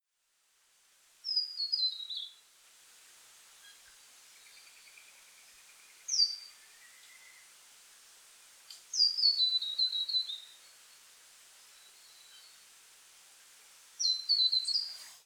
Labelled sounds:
Scarlet Myzomela (Myzomela sanguinolenta)
- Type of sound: song
- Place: Finch Hatton Gorge (near Finch Hatton), Mackay Regional, Queensland, Australia
- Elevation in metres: 200
- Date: 2019-12-19 06:30